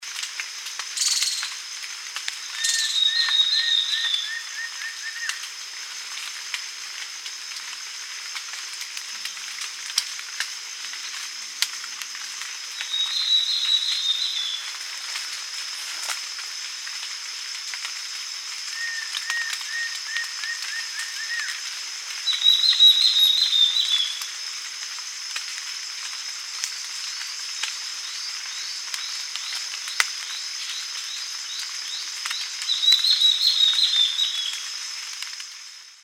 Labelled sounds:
Ferruginous-backed Antbird (Myrmoderus ferrugineus)
- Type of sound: call, song
- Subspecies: elutus
- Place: Parque Nacional da Amazônia, Brazil
- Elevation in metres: 50
- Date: 2000-09-06 07:30
- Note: Terra firme forest. Calls by female and song by male